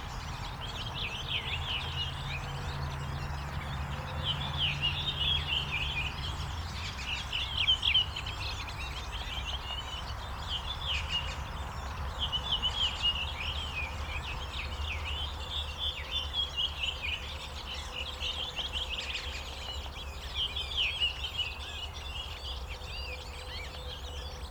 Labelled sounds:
Redwing (Turdus iliacus)
- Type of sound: song